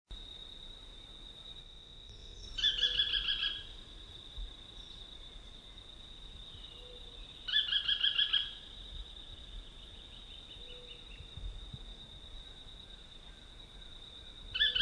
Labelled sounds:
White-eyed Foliage-gleaner (Automolus leucophthalmus)
- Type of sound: alarm call, call
- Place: Monte San Pedro Mi, Itapúa Department, Paraguay
- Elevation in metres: 220
- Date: 2001-10-06 06:30